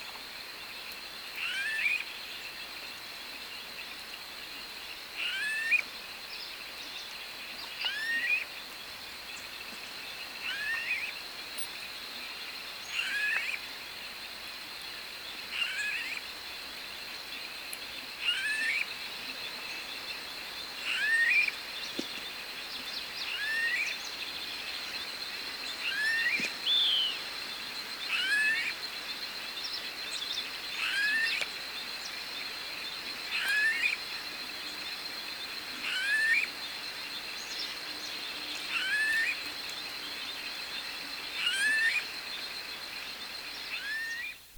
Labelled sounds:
Smooth-billed Ani (Crotophaga ani)
- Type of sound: song